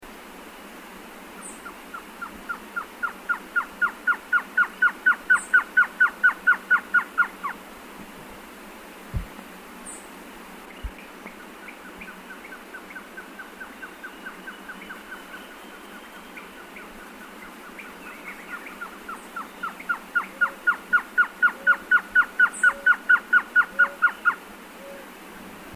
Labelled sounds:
Blue-crowned Trogon (Trogon curucui)
- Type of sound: song
- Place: Passo de Camaragibe, Alagoas, Brazil
- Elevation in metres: 10
- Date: 2011-06-06 07:30